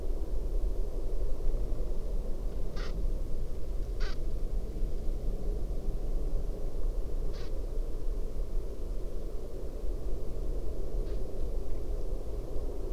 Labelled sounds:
Jack Snipe (Lymnocryptes minimus)
- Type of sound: flight call, nocturnal flight call
- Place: Coddstown, Wexford, County Wexford, Ireland
- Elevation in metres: 0
- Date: 2023-03-04 01:30